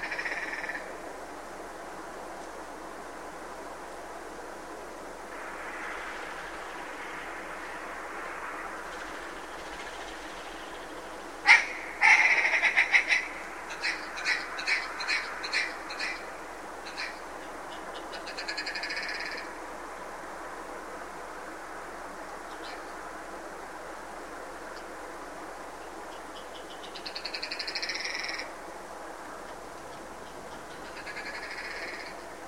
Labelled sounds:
Willow Ptarmigan (Lagopus lagopus)
- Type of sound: song